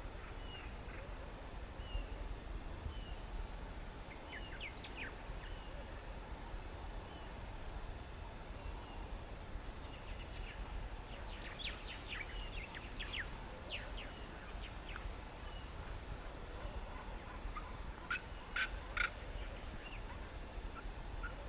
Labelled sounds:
Northern Black Korhaan (Afrotis afraoides)
- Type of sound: call